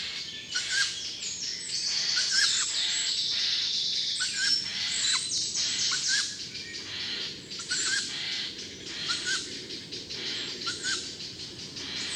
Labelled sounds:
Tawny Owl (Strix aluco)
- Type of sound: begging call